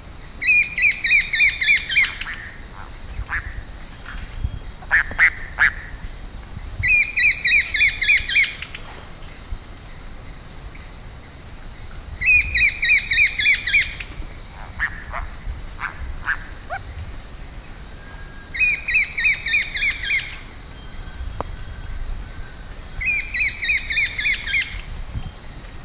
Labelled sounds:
Rusty-backed Spinetail (Cranioleuca vulpina)
- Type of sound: call